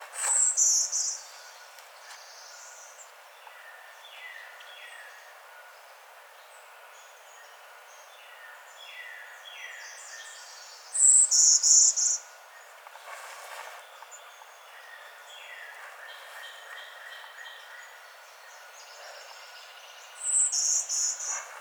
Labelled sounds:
Golden-winged Warbler (Vermivora chrysoptera)
- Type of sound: song
- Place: Delaware Count, OH, United States
- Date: 2011-05-04 12:00
- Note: Regular song (slightly filtered - 500HZ)